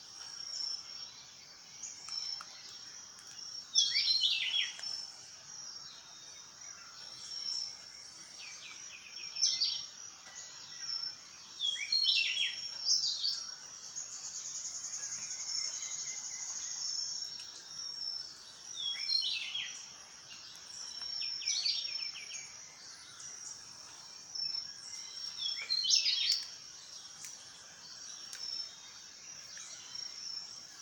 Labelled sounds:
Rufous-breasted Wren (Pheugopedius rutilus)
- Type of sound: song